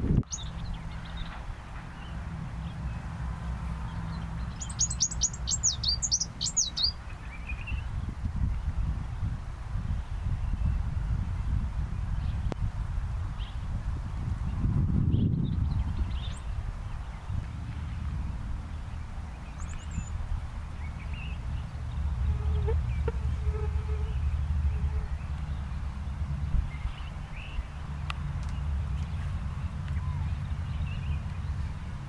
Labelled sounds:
Fairy Flycatcher (Stenostira scita)
- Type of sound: call